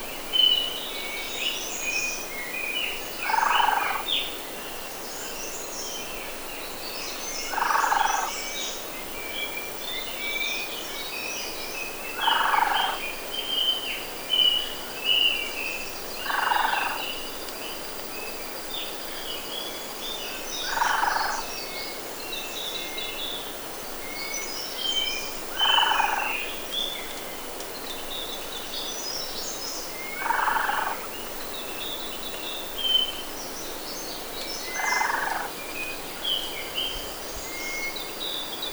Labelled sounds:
Moustached Kingfisher (Actenoides bougainvillei)
- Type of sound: call